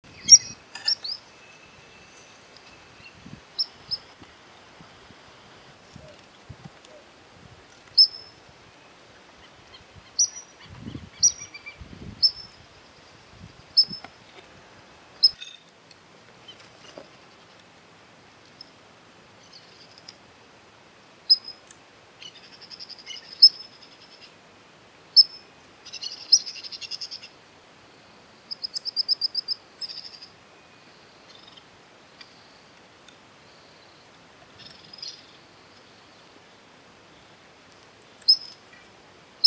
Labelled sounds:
Solitary Sandpiper (Tringa solitaria)
- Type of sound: song
- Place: Santa Rita do Novo Destino, Goiás, Chácara Jayrson, Brazil
- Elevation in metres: 500
- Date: 2018-11-15 7:13